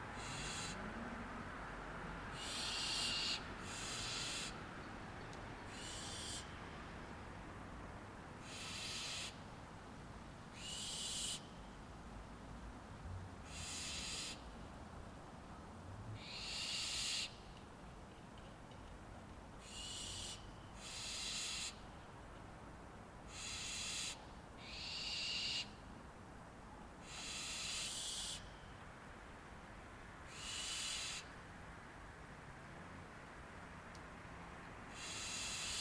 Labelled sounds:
Western Barn Owl (Tyto alba)